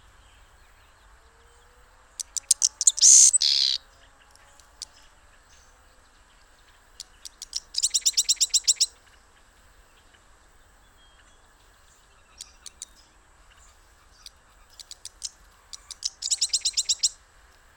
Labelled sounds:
Grass Wren (Cistothorus platensis)
- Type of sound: song